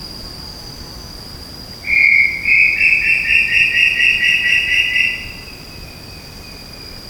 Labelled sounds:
Brown Tinamou (Crypturellus obsoletus)
- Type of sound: song
- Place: PP Urugua-i, Misiones, Argentina
- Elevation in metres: 320
- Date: 2019-04-03 11:00